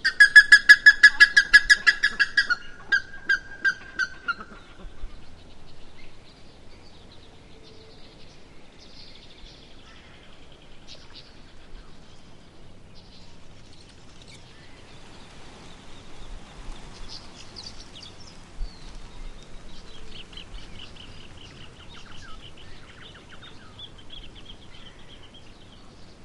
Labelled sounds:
Plumbeous Ibis (Theristicus caerulescens)
- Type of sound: song